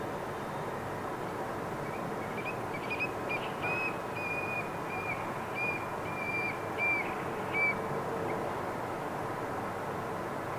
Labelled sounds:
Eurasian Stone-curlew (Burhinus oedicnemus)
- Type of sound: nocturnal flight call
- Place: Montpellier, Hérault, Occitanie, France
- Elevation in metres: 40
- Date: 2021-03-25 20:43